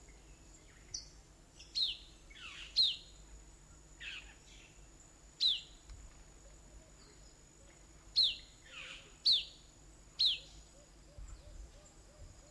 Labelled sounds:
Olive-backed Sunbird (Cinnyris jugularis)
- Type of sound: song
- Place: Kei Kecil, (Taman Angrek, near Desidula), Indonesia
- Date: 1998-03-28